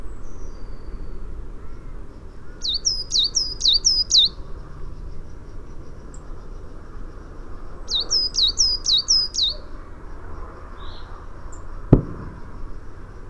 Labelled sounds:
Coal Tit (Periparus ater)
- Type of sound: song
- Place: Ryedale District (near West Lutton), North Yorkshire, England, United Kingdom
- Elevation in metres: 100
- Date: 2011-02-20 08:26